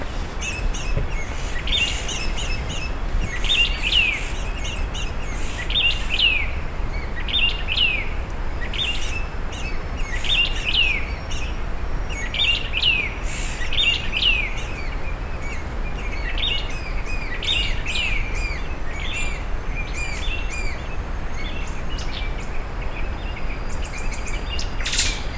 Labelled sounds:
Brown Bullfinch (Pyrrhula nipalensis)
- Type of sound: call
- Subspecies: ricketti
- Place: Longcanggou, Yingjing, Sichuan, China
- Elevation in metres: 1400
- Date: 2017-04-21 18:30
- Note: A flock of birds perching on top of a few conifers, there are different sound recordings of the same flock, at least two birds singing in this recording